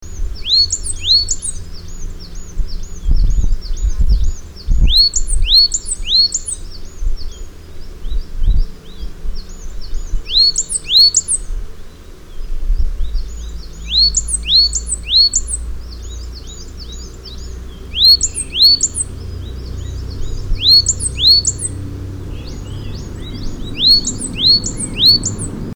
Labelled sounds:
Yellow-bellied Tit (Pardaliparus venustulus)
- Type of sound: song
- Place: Xialongmen National Forest Reserve, Beijing, China